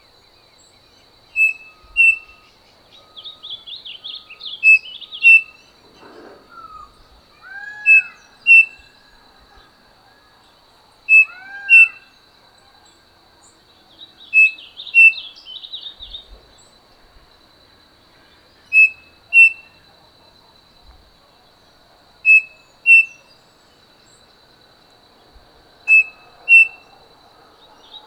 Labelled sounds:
Striped Cuckoo (Tapera naevia)
- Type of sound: song